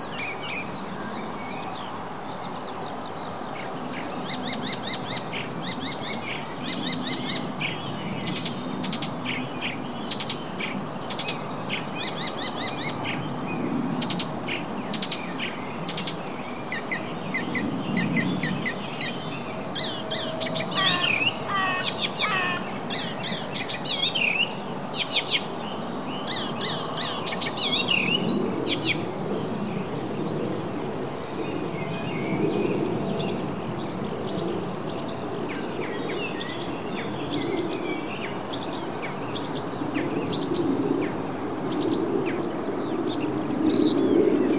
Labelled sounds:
Icterine Warbler (Hippolais icterina)
- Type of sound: song